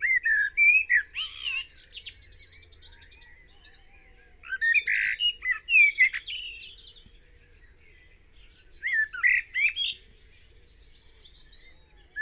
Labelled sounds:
Common Blackbird (Turdus merula)
- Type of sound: song